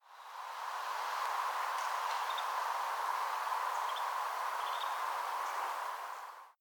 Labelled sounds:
Snow Bunting (Plectrophenax nivalis)
- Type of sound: nocturnal flight call
- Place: Stockholm, Stockholm Municipality, Stockholms län, Sweden
- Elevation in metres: 40
- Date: 2020-10-25 06:00